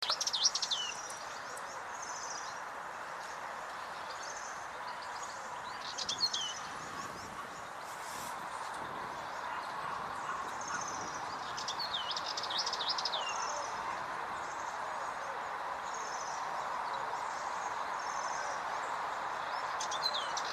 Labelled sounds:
Sardinian Warbler (Curruca melanocephala)
- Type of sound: song
- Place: Antiguo Cauce del Rio Túria de València, Valencia, Comunidad Valenciana, Spain
- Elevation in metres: 10
- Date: 2019-06-23 10:59